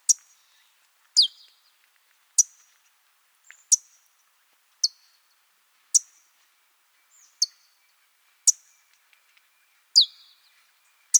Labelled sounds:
Striped Sparrow (Oriturus superciliosus)
- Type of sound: call